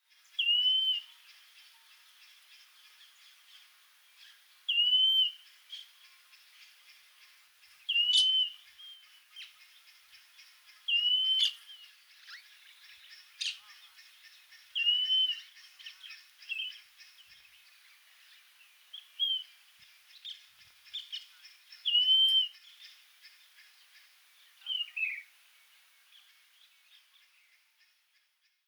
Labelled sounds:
Blue-naped Mousebird (Urocolius macrourus)
- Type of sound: call
- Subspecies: macrourus
- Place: Lagune de Somone (Dalaal Diam), Senegal
- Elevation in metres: 0
- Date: 2018-05-26 15:00